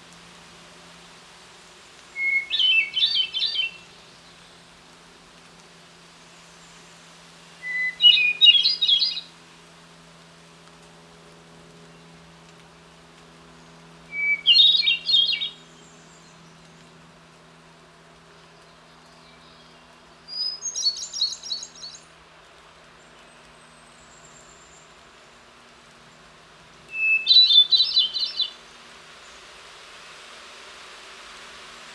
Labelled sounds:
Hermit Thrush (Catharus guttatus)
- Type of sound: song